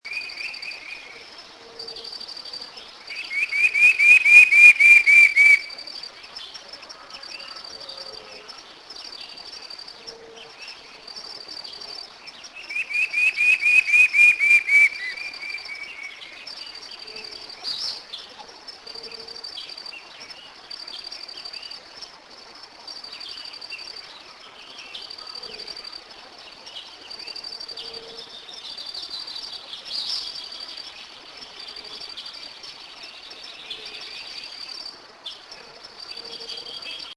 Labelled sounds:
Red-billed Scythebill (Campylorhamphus trochilirostris)
- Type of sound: song
- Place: Projecto Vivo - Bonito MS, Brazil
- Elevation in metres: 350
- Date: 2007-10-10 5:55